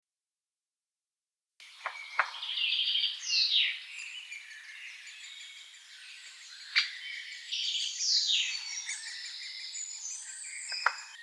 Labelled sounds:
Great Spotted Woodpecker (Dendrocopos major)
- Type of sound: begging call, call, demonstrative knocking
- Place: NSG Seeholz (near Dießen am Ammersee), Oberbayern, Bayern, Germany
- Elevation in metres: 550
- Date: 2018-06-02 05:47